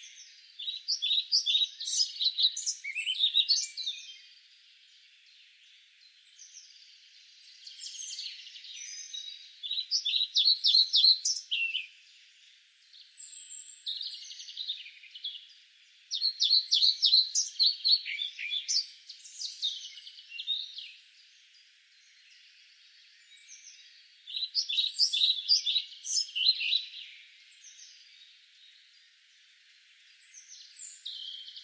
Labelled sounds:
European Pied Flycatcher (Ficedula hypoleuca)
- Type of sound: song